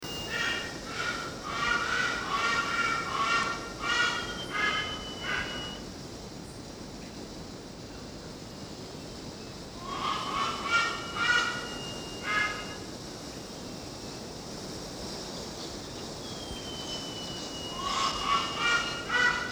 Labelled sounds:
Black-billed Brushturkey (Talegalla fuscirostris)
- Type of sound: song
- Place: Varirata National Park, National Capital District, Papua New Guinea
- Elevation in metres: 800
- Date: 1994-04-03